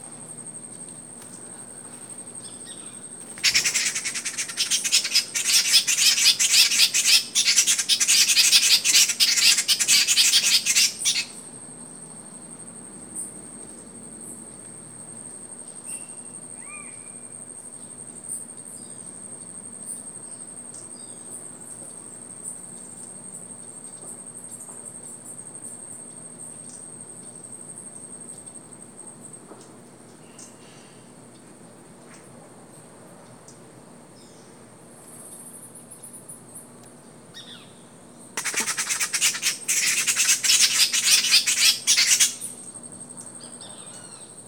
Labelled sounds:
Band-backed Wren (Campylorhynchus zonatus)
- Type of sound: song
- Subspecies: costaricensis
- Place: Sarapiquí, Heredia, Costa Rica
- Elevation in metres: 50
- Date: 2019-07-19 14:00